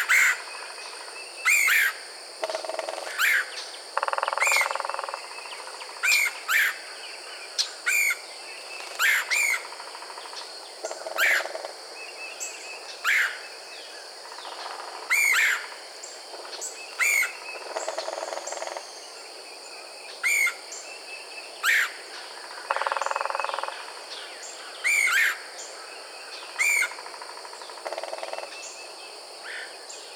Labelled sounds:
Red-headed Woodpecker (Melanerpes erythrocephalus)